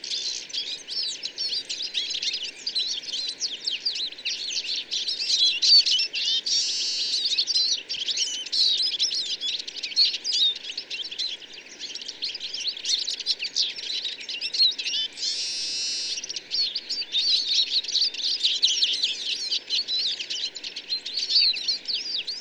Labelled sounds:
Eurasian Siskin (Spinus spinus)
- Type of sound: song